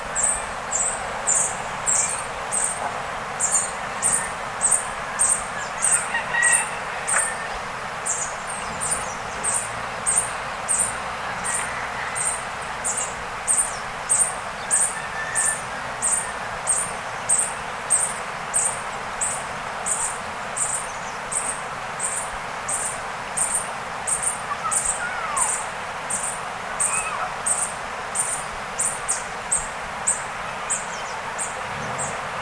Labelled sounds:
Luzon Sunbird (Aethopyga jefferyi)
- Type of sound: call
- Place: Mount Polis, Luzon, Philippines
- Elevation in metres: 2000
- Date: 2016-02-16 09:00